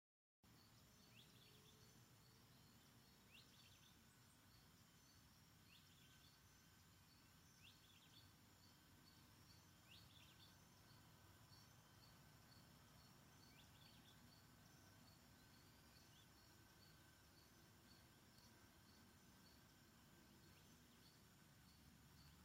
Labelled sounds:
Sooty-headed Tyrannulet (Phyllomyias griseiceps)
- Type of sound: song
- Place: Obando, Valle del Cauca, Colombia
- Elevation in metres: 900
- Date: 2020-11-15 17:30